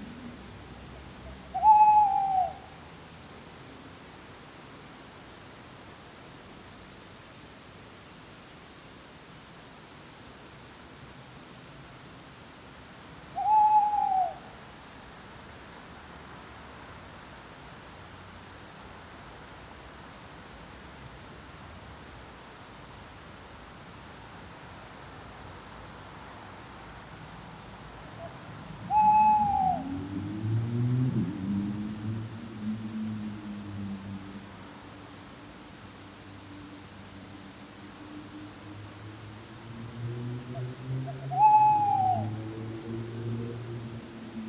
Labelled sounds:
Tawny Owl (Strix aluco)
- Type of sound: call